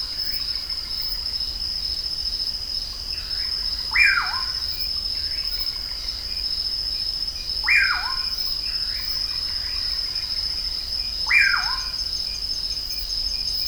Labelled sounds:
Pauraque (Nyctidromus albicollis)
- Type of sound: song